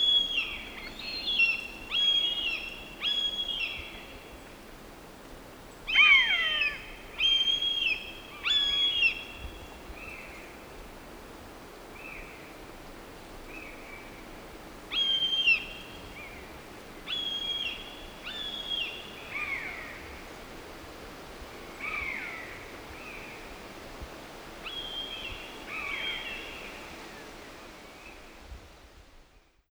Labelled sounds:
Common Buzzard (Buteo buteo)
- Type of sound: flight call